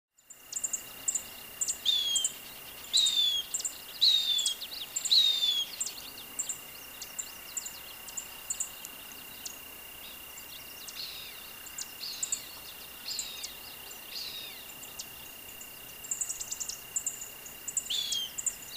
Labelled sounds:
Cooper's Hawk (Accipiter cooperii)
- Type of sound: call
- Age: juvenile
- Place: Bird and Butterfly Garden, Tijuana River Valley Regional Park, San Diego Co, California, United States
- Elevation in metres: 10
- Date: 2019-07-11 07:21
- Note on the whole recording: not seen, until a week later at this location, making the same calls